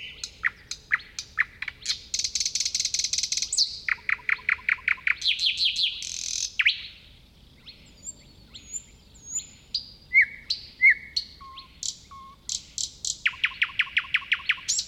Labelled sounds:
Thrush Nightingale (Luscinia luscinia)
- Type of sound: song